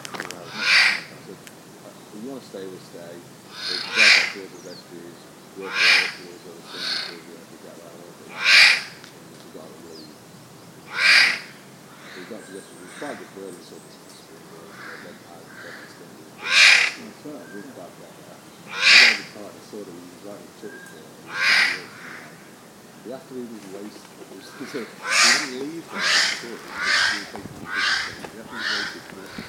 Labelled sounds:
Lidth's Jay (Garrulus lidthi)
- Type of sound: call, flight call
- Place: Amami National forest, north part of Amami, Japan
- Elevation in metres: 260
- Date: 2018-03-04 10:30
- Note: Initially perched, then in flight